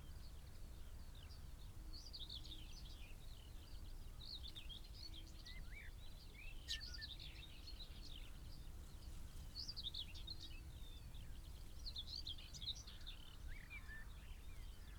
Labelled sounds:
Common Whitethroat (Curruca communis)
- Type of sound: song